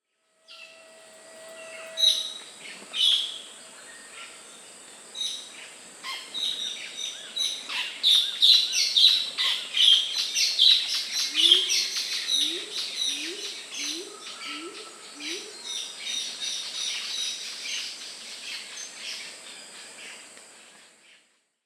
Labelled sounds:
Metallic Starling (Aplonis metallica)
- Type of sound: call
- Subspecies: metallica
- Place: Cow Bay, Douglas Shire, Queensland, Australia
- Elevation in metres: 50
- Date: 2017-01-18 08:30